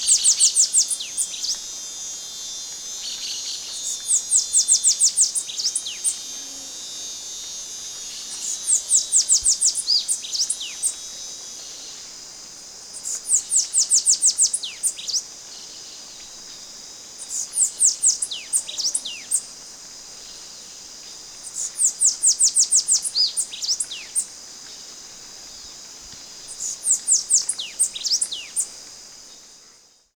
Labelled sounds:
Bananaquit (Coereba flaveola)
- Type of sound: song